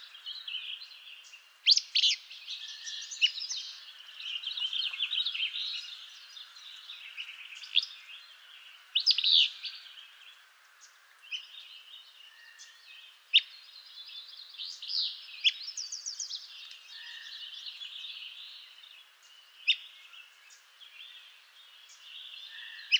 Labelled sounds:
Willow Flycatcher (Empidonax traillii)
- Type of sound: call